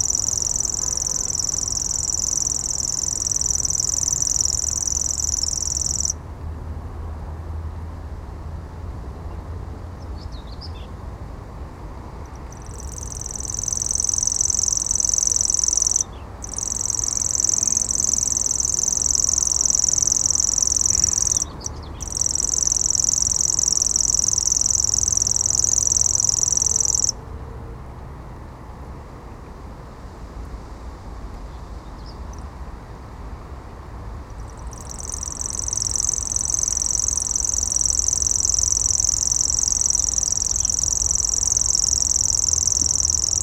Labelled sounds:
Common Grasshopper Warbler (Locustella naevia)
- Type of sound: song